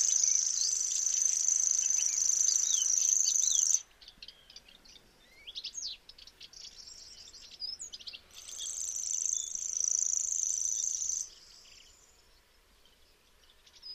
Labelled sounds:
Common Grasshopper Warbler (Locustella naevia)
- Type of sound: song